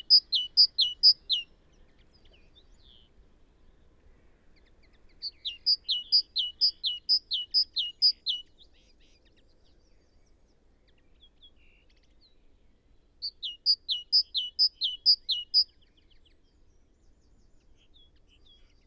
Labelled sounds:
Great Tit (Parus major)
- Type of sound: song